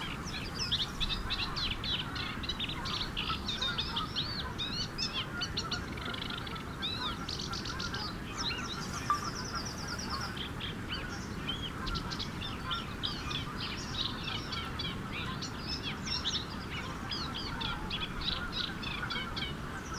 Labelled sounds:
Moustached Warbler (Acrocephalus melanopogon)
- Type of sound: song